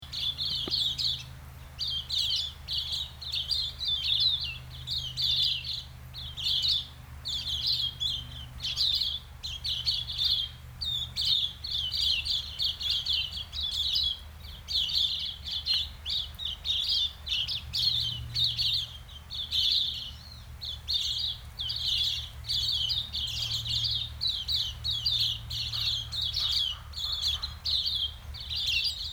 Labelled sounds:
Silvereye (Zosterops lateralis)
- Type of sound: song
- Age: adult
- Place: Green Island, Cairns Regional, Queensland, Australia
- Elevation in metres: 10
- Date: 2021-02-05 14:30